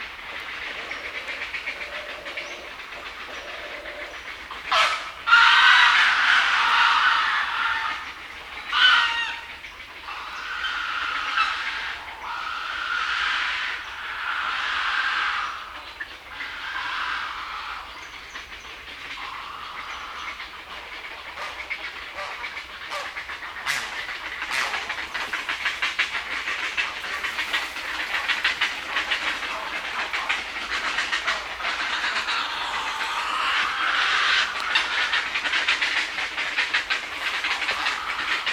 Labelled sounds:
Grey Heron (Ardea cinerea)